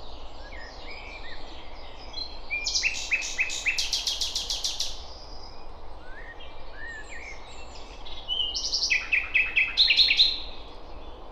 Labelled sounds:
Common Nightingale (Luscinia megarhynchos)
- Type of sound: song